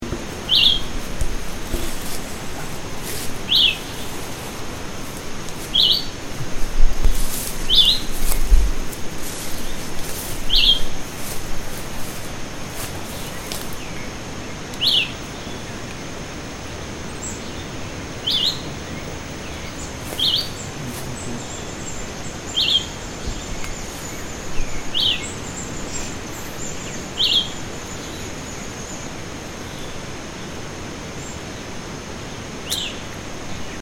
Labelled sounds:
Chivi Vireo (Vireo chivi)
- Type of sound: song
- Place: Sabanalarga, Antioquia, Colombia
- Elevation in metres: 750
- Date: 2017-06-17 07:00